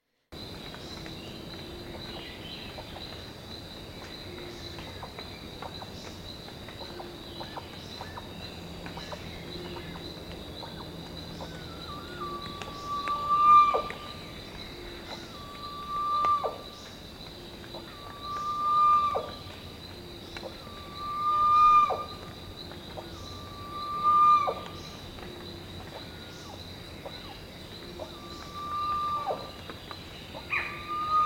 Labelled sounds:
Cauca Guan (Penelope perspicax)
- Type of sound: call, song
- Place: Reserva privada Yotoco, Yotoco, Valle del Cauca, Colombia
- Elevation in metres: 1400
- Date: 2003-02-15